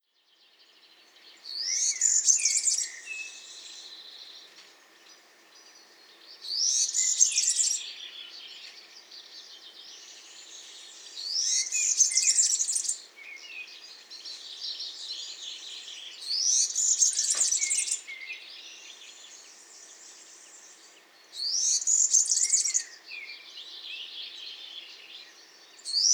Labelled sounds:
European Serin (Serinus serinus)
- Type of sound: song
- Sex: male
- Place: Arrondissement de Prades (near Arboussols), Pyrénées-Orientales, Occitanie, France
- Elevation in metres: 600
- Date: 2022-03-19 07:03